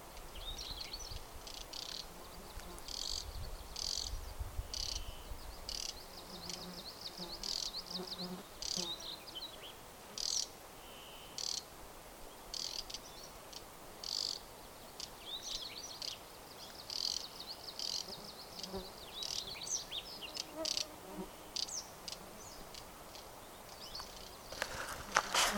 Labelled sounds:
Taiga Flycatcher (Ficedula albicilla)
- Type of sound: alarm call